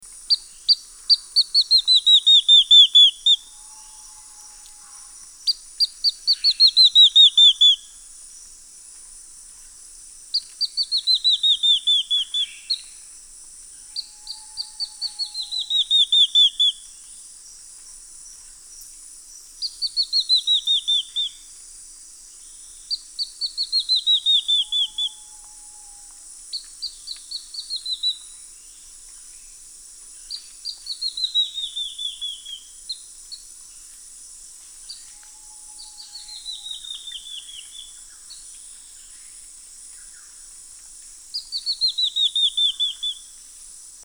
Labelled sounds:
Short-billed Leaftosser (Sclerurus rufigularis)
- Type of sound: song
- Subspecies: brunnescens
- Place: Ecuador Yasuní Research Station, Parque Nacional Yasuní, Orellana, Ecuador
- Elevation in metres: 250
- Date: 2011-01-13 17:45